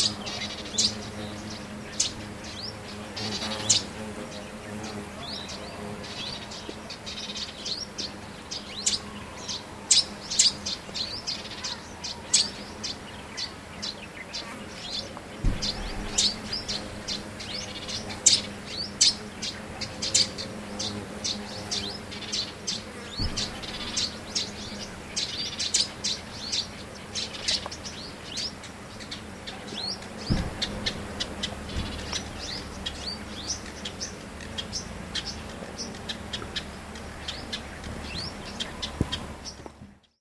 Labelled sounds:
Plain Leaf Warbler (Phylloscopus neglectus)
- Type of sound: call